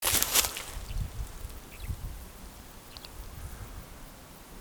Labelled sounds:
Eurasian Skylark (Alauda arvensis)
- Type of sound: alarm call, flight call
- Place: Petriano, Provincia di Pesaro e Urbino, Marche, Italy
- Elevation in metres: 190
- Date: 2016-10-12 15:30
- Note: In a large cultivated field, with low and ground hoed grass. the bird (5 birds of the same species) is on the ground and flying away emits the song. The bird is slightly smaller than a Turdus philomelos